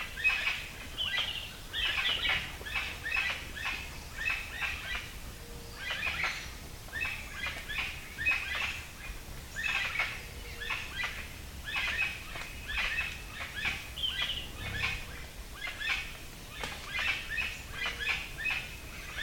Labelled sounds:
Colombian Chachalaca (Ortalis columbiana)
- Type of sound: call